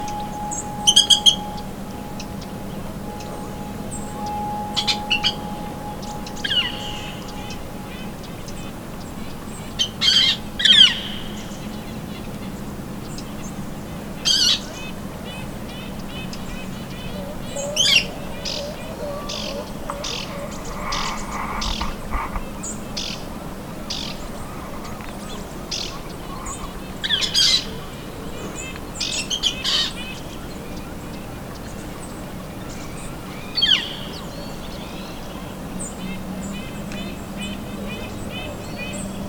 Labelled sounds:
Virginia Rail (Rallus limicola)
- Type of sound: call
- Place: Rocky Point Bird Observatory, Vancouver Island, BC, Canada
- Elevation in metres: 10
- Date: 2012-09-20 08:30